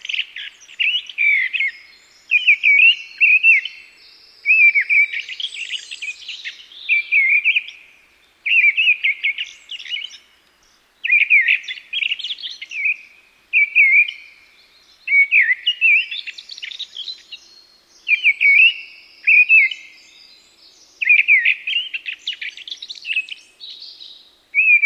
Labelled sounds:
Mistle Thrush (Turdus viscivorus)
- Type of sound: song